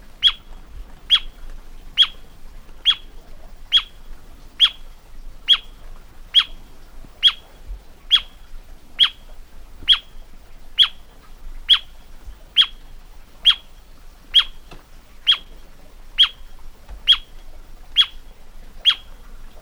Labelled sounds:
Brasilia Tapaculo (Scytalopus novacapitalis)
- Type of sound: song